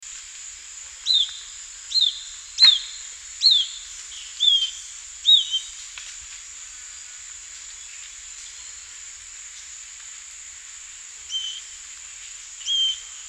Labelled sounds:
Grey-crowned Flatbill (Tolmomyias poliocephalus)
- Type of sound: song
- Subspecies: sclateri
- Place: trail leading SE ot of Djumu towards Ananasberg, upper Suriname, Sipaliwini, Suriname
- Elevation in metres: 120
- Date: 2019-08-01 13:29
- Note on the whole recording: Ssp assumed from location. Trail out of Djumu in SE direction. Bird not seen: ID uncertain and entirely based on audio-analysis, but my experience with this species is scant